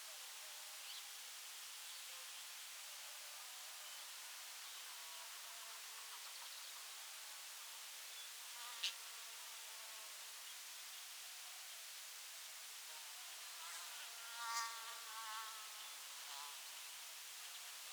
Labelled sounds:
Western Black-eared Wheatear (Oenanthe hispanica)